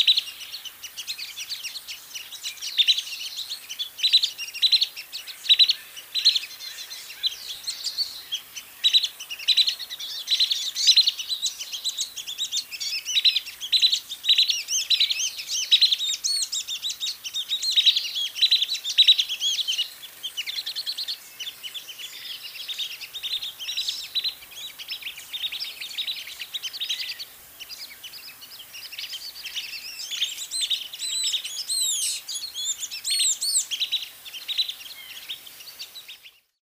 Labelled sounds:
Pygmy Nuthatch (Sitta pygmaea)